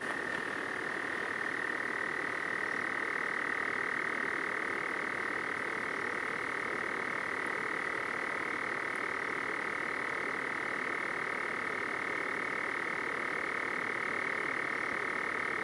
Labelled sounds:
Long-tailed Nightjar (Caprimulgus climacurus)
- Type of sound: song
- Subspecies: climacurus
- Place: Lompoul, Louga Region, Senegal
- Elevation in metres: 20
- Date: 2017-03-10 23:00
- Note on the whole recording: Singing uninterruptedly for ca. 4 minutes (first 5-10 seconds not recorded). Edge of dunes and savanna; almost full moon